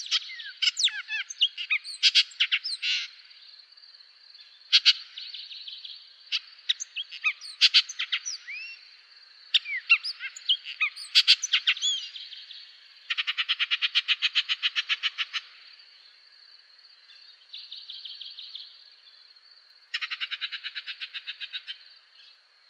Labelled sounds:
Bullock's Oriole (Icterus bullockii)